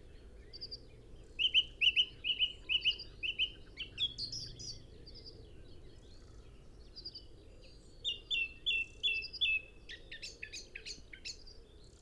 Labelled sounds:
Song Thrush (Turdus philomelos)
- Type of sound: song